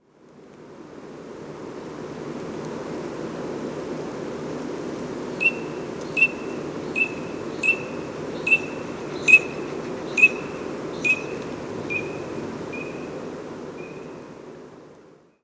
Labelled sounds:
Eurasian Teal (Anas crecca)
- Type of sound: call, nocturnal flight call
- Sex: male
- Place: Nävekvarn, Nyköping Municipality, Södermanlands län, Sweden
- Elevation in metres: 40
- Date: 2021-04-30 00:42